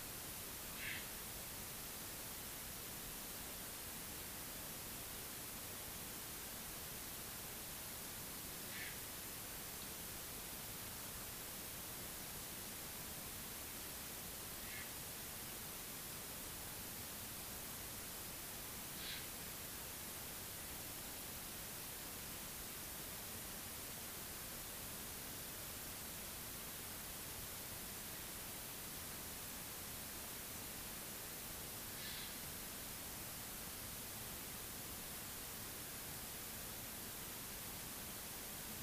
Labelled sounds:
Grey Heron (Ardea cinerea)
- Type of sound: nocturnal flight call